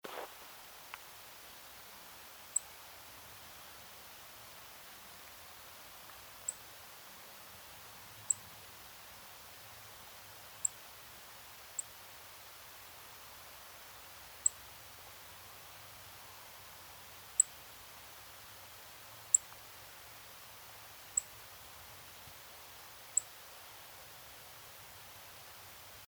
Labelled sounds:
Bell's Sparrow (Artemisiospiza belli)
- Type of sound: call
- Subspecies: canescens
- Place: Corn Creek Road, Clark County, Nevada, United States
- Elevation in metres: 900
- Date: 2018-05-01 10:00
- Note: Typical calls about 10m away from ground in Atriplex polycarpa flats